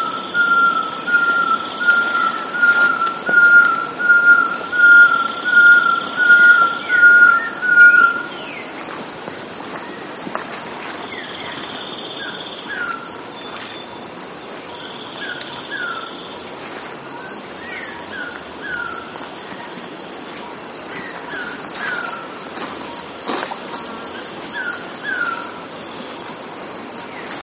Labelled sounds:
Olive Long-tailed Cuckoo (Cercococcyx olivinus)
- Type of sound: song